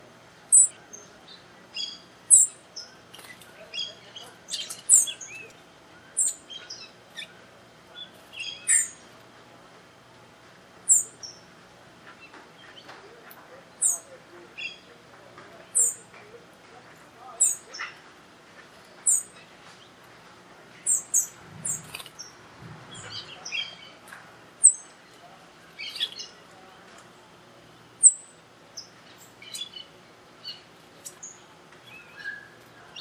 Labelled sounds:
Blue Dacnis (Dacnis cayana)
- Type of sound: call
- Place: Reserva do Setor Sítio de Recreio Caraíbas-Goiânia, Goiás, Brazil
- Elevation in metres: 750
- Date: 2021-05-25 8:25